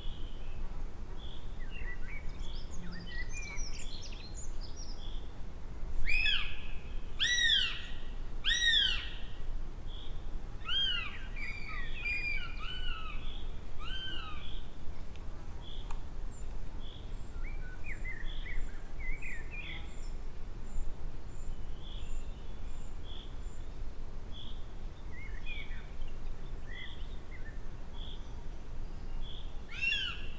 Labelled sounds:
Northern Goshawk (Accipiter gentilis)